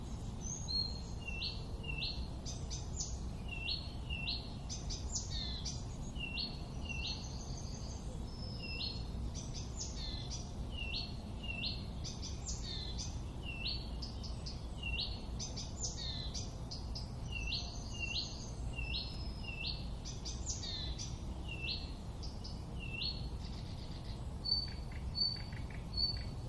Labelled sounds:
Blyth's Reed Warbler (Acrocephalus dumetorum)
- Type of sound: imitation, song, mimicry/imitation
- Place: Region Hannover (near Langenhagen), Niedersachsen, Germany
- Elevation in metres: 50
- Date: 2021-06-24 05:40